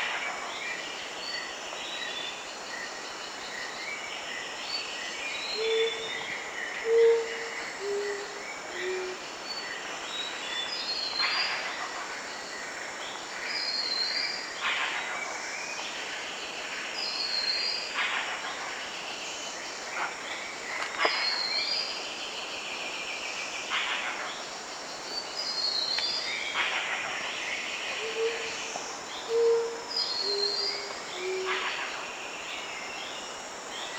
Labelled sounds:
Short-toed Coucal (Centropus rectunguis)
- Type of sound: song